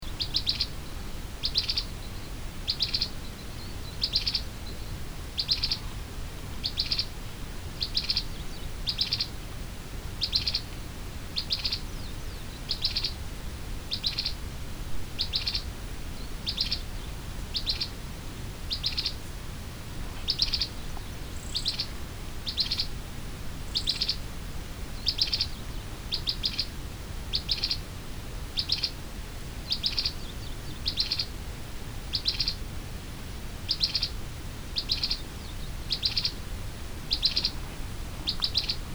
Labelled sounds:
White-throated Tyrannulet (Mecocerculus leucophrys)
- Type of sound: dawn song
- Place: Bosque Paja Blanca, Chotas, Cajamarca, Peru
- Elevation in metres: 3000
- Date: 2008-08-06